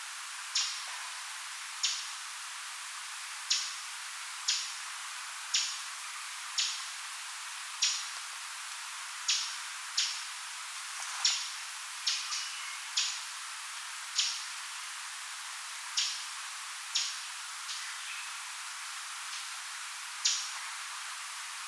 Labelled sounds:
Evergreen Forest Warbler (Bradypterus lopezi)
- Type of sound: call
- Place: Dibililo camp, Mafwemiro forest, Mpwapwa, Dodoma Region, Tanzania
- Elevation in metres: 1972
- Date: 2019-06-23 18:19